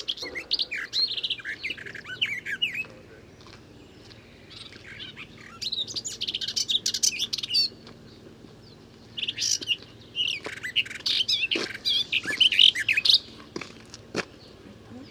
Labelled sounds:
Garden Warbler (Sylvia borin)
- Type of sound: song